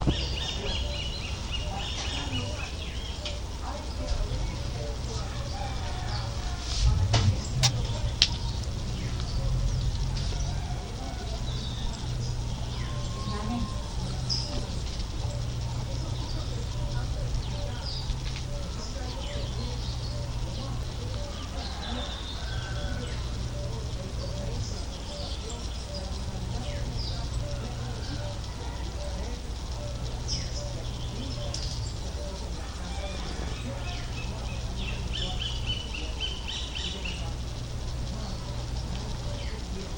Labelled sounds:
Roadside Hawk (Rupornis magnirostris)
- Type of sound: call, flight call
- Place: Chivacoa, Bruzual, Yaracuy, Venezuela
- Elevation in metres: 300
- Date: 2015-10-05 07:37
- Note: Zona urbana, día soleado